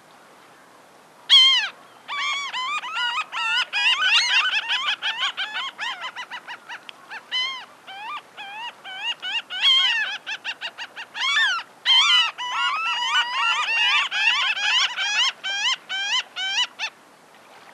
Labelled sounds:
Franklin's Gull (Leucophaeus pipixcan)
- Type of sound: call